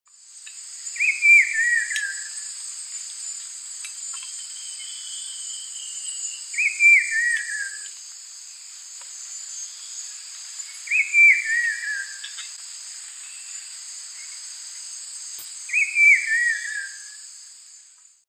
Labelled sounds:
Slate-colored Grosbeak (Saltator grossus)
- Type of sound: song
- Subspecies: grossus
- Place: Sucumbíos: 'La Selva Jungle Lodge', n bank Río Napo, Ecuador
- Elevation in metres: 220